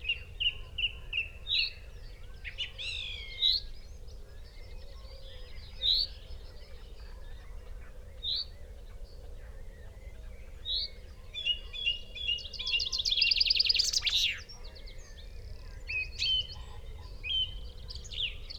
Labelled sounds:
Song Thrush (Turdus philomelos)
- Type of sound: song